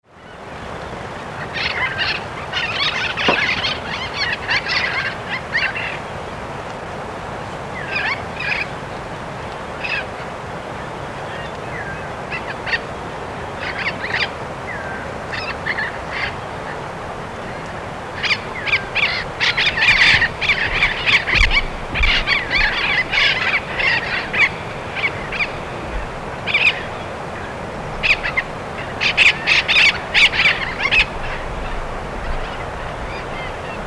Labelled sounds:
Yellow-eared Parrot (Ognorhynchus icterotis)
- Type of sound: call
- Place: Cotopaxi: Las Palmas, Ecuador
- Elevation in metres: 2340
- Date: 1995-08-08 18:25